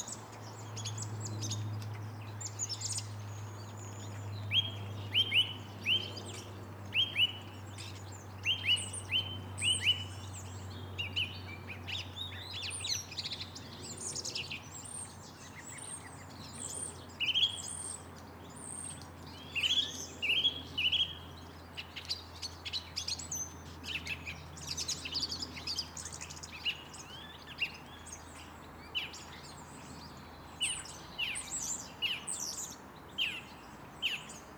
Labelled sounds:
Song Thrush (Turdus philomelos)